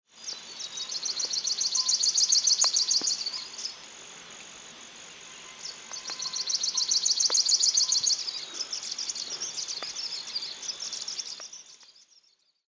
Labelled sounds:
Grey-breasted Prinia (Prinia hodgsonii)
- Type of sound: song
- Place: Baihualing, Gaoligong Shan, Yunnan, China
- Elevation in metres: 1700
- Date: 2008-05-22 15:05